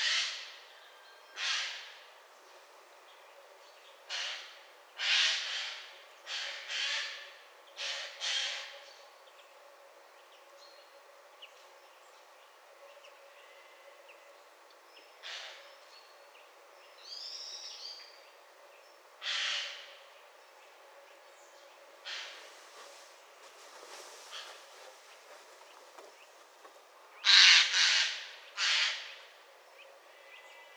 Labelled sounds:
Eurasian Jay (Garrulus glandarius)
- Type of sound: call